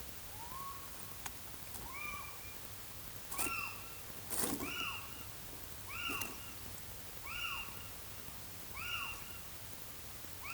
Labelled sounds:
Little Owl (Athene noctua)
- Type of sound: call
- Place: Faumont, Nord, Hauts-de-France, France
- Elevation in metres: 40
- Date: 2020-03-20 21:00